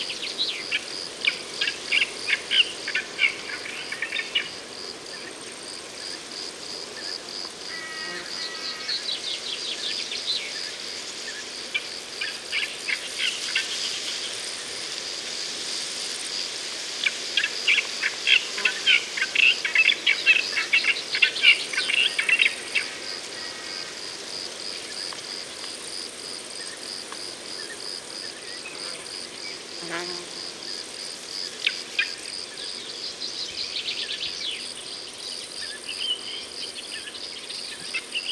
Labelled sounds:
Olive-tree Warbler (Hippolais olivetorum)
- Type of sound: song
- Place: Lesvos, Northern Aegean, Egeo, Perivoli Monastery, Greece
- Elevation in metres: 40
- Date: 2016-05-29 12:00